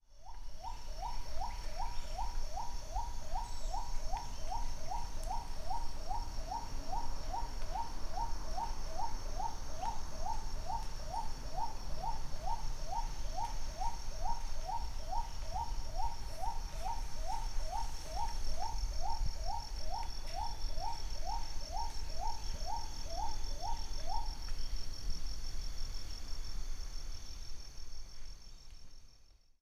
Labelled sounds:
Little Cuckoo-Dove (Macropygia ruficeps)
- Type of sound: call
- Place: Fraser's Hill, Pahang, Malaysia
- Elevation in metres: 1200
- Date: 2022-12-15 18:00
- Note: Calling from tall trees above Bishop Trail